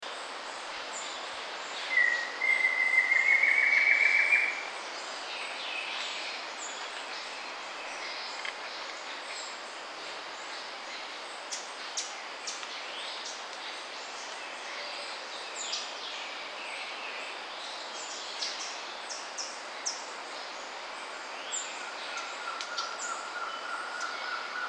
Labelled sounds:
Mayan Antthrush (Formicarius moniliger)
- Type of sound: song
- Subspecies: moniliger
- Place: Reserva de la Biosfera Selva el Ocote, Chiapas, Mexico
- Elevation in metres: 950
- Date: 2015-03-22 07:29
- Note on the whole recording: Probably same bird as XC261414, XC261415